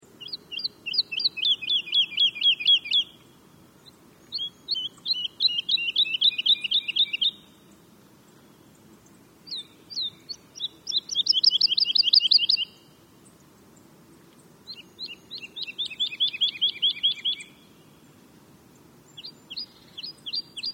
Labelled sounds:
Woodlark (Lullula arborea)
- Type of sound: song
- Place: L'Anoia (near Castellolí), Barcelona, Catalunya, Spain
- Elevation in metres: 600
- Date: 2017-02-27 11:22